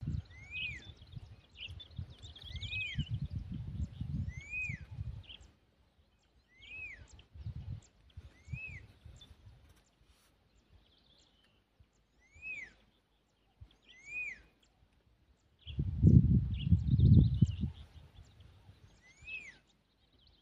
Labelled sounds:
Friedmann's Lark (Mirafra pulpa)
- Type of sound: song
- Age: adult
- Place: Babu's camp, Mkomazi National park, Tanzania
- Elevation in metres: 800
- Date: 2022-12-25 17:09